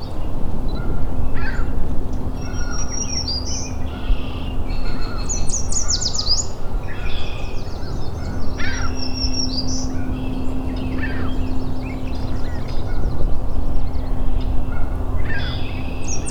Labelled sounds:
Black-throated Green Warbler (Setophaga virens)